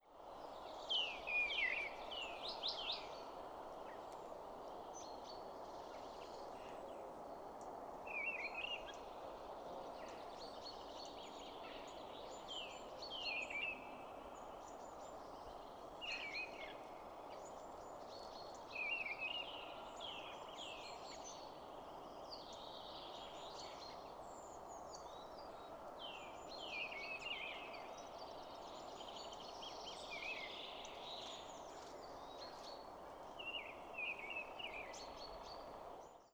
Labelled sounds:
Mistle Thrush (Turdus viscivorus)
- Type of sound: song
- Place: Baggböle, Umeå, Västerbottens län, Sweden
- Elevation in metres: 10
- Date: 2019-04-16 08:00